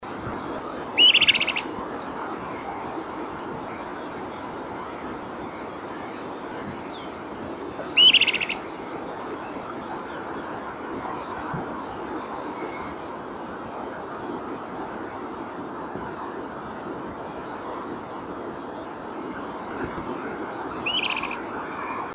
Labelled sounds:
Bran-colored Flycatcher (Myiophobus fasciatus)
- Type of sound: alarm call
- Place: Lesser, Salta, Argentina
- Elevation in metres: 1680
- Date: 2007-01-19 10:05